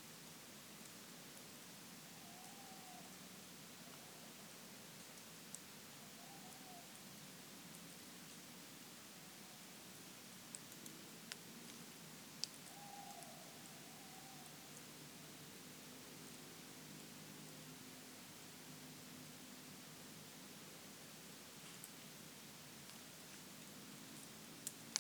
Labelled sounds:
Tawny Owl (Strix aluco)
- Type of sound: song